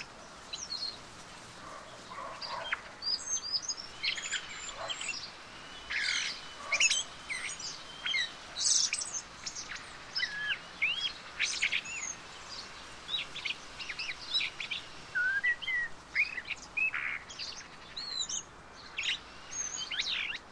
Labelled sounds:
Common Blackbird (Turdus merula)
- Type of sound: subsong